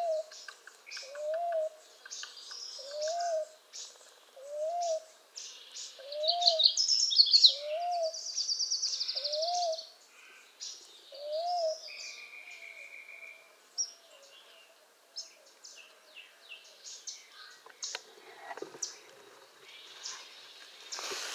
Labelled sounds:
Common Ground Dove (Columbina passerina)
- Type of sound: song